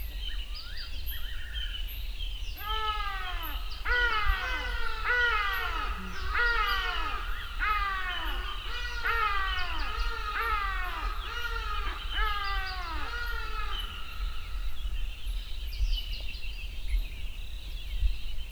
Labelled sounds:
Hadada Ibis (Bostrychia hagedash)
- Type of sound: call